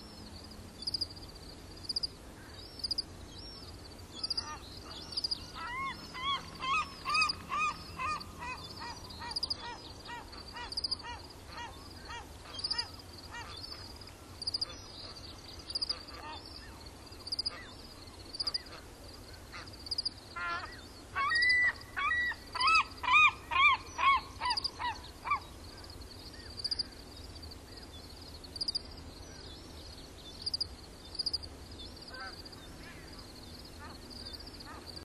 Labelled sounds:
Glaucous-winged Gull (Larus glaucescens)
- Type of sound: call